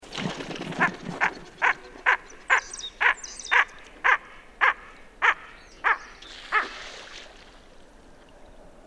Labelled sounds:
Bronze-winged Duck (Speculanas specularis)
- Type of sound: call
- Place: Lago Colbun, VII Region, Chile
- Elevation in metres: 400
- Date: 2011-11-09 17:30
- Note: calls from a female bird flushing and then performing a distraction display while the male hid in some brush with three chicks